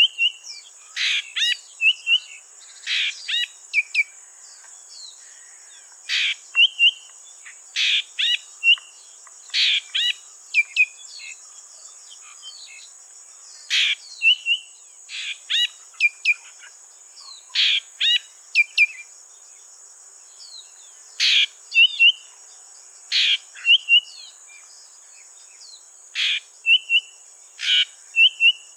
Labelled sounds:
Black Drongo (Dicrurus macrocercus)
- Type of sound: song